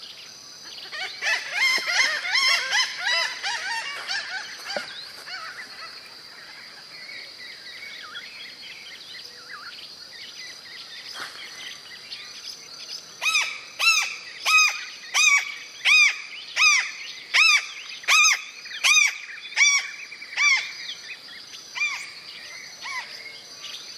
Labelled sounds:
Large-billed Tern (Phaetusa simplex)
- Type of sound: flight call, song
- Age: adult
- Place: Condomínio Mansões do Araguaia - Nova Crixás, Goiás, Brazil
- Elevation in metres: 240
- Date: 2023-10-14 5:51
- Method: in the hand